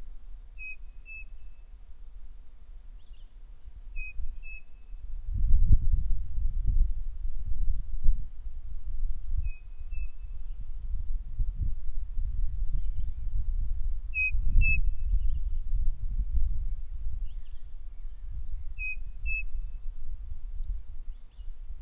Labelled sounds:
Striped Cuckoo (Tapera naevia)
- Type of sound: song